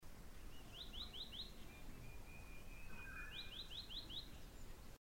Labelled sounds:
Green Shrike-babbler (Pteruthius xanthochlorus)
- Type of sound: song
- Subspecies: pallidus
- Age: adult
- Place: Hangzhou, Zhejiang, China
- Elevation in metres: 900
- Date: 2022-04-15 08:00